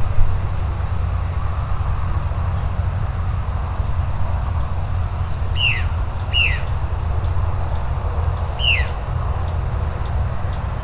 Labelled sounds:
Violaceous Jay (Cyanocorax violaceus)
- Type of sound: song